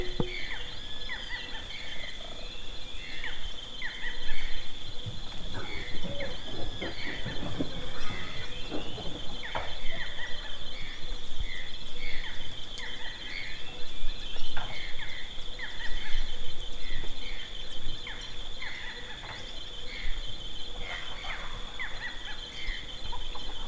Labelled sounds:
Barred Forest Falcon (Micrastur ruficollis)
- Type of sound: song
- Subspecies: ruficollis
- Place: Macaé de Cima, Nova Friburgo, RJ, Brazil
- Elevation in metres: 950
- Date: 2015-05-16 07:15